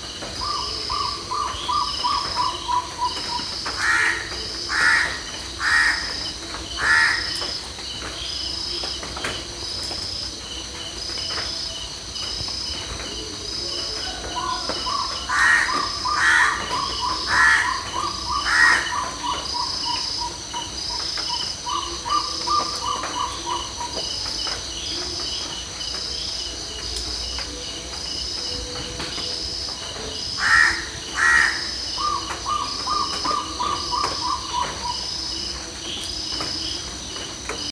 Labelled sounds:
Jungle Owlet (Glaucidium radiatum)
- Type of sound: call